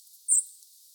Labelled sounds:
Song Sparrow (Melospiza melodia)
- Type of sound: flight call
- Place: Ernest L. Oros Park (near Woodbridge Township), Middlesex County, New Jersey, United States
- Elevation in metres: 0
- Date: 2022-01-22 08:00